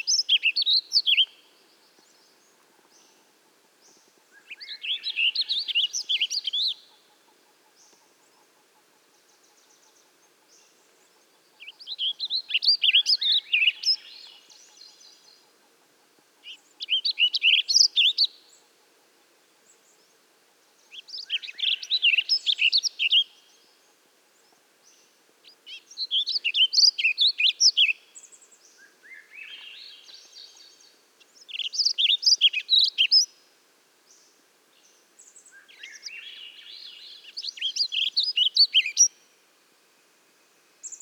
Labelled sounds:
Warbling Vireo (Vireo gilvus)
- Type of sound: song